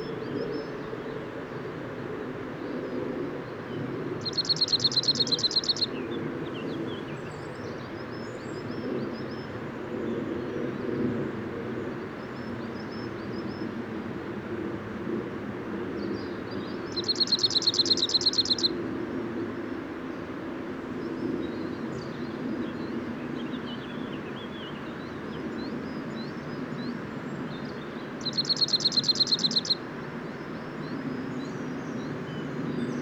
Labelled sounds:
Cirl Bunting (Emberiza cirlus)
- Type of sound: song